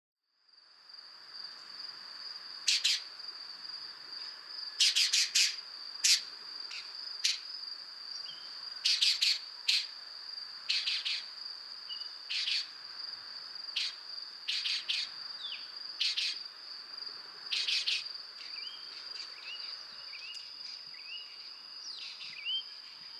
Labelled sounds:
Mocking Cliff Chat (Thamnolaea cinnamomeiventris)
- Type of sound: call
- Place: Simbo resort, Lake Langano, Ethiopia
- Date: 2015-12-09 6:00